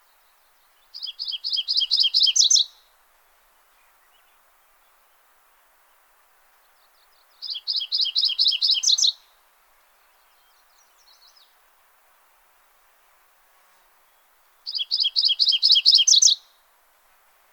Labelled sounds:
MacGillivray's Warbler (Geothlypis tolmiei)
- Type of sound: song
- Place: Blakiston Creek, Waterton Lakes NP, Alberta, Canada
- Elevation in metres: 1365
- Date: 2007-06-26 11:34